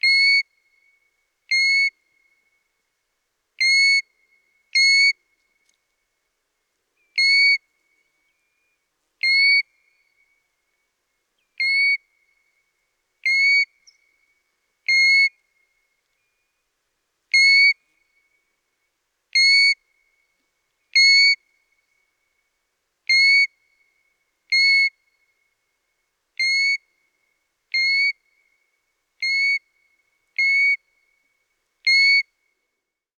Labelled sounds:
European Golden Plover (Pluvialis apricaria)